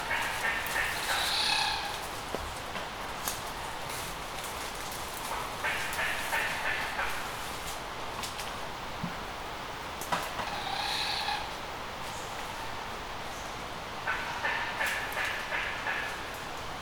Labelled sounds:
African Broadbill (Smithornis capensis)
- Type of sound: song, sound from wings
- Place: Vikongwa camp and general area, Ndundulu, Udzungwa Mts, Tanzania
- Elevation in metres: 1375
- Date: 2018-11-01 05:22